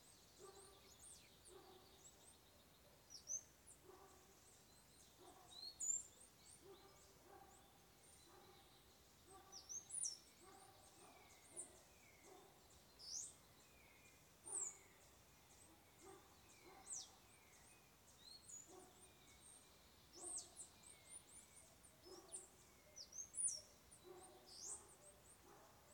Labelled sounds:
Grey-browed Brushfinch (Arremon assimilis)
- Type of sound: song